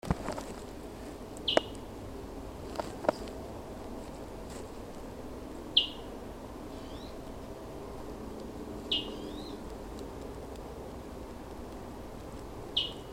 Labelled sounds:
Cryptic Honeyeater (Microptilotis imitatrix)
- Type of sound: call
- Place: Cassowary House, Kuranda, Queensland, Australia
- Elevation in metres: 360
- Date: 2013-06-20 08:30
- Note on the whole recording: Calling repeatedly in dense mid-stratum. Split by IOC in 2020 as Cryptic Honeyeater, a new Wet Tropics endemic